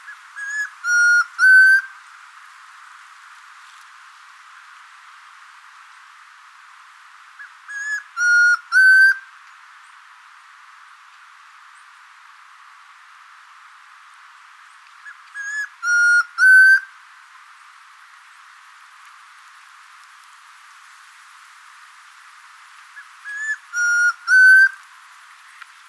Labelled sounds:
Chestnut-crowned Antpitta (Grallaria ruficapilla)
- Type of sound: song